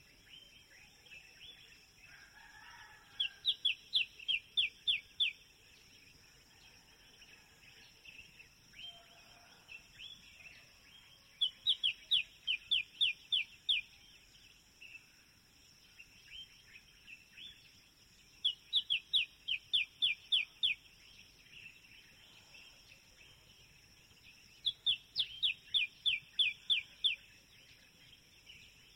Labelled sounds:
Splendid Sunbird (Cinnyris coccinigastrus)
- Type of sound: song